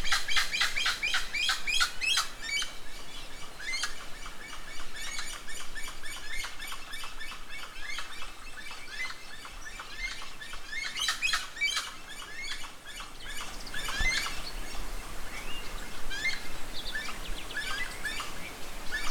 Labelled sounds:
Grey-headed Chachalaca (Ortalis cinereiceps)
- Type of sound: song